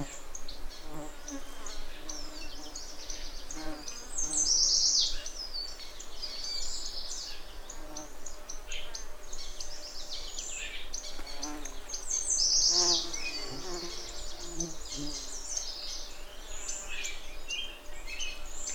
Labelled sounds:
Least Flycatcher (Empidonax minimus)
- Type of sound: call